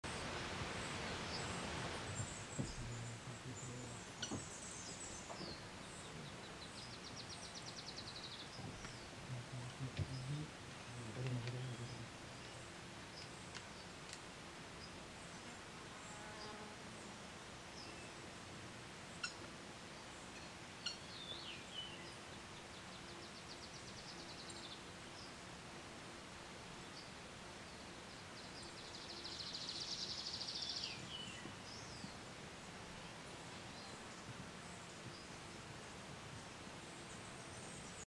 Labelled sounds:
Green-and-black Fruiteater (Pipreola riefferii)
- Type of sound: call
- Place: Fusagasuga, Vereda San Miguel, cerca al nacimiento del rio Chocho, Colombia
- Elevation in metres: 2510
- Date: 2006-12-12 08:00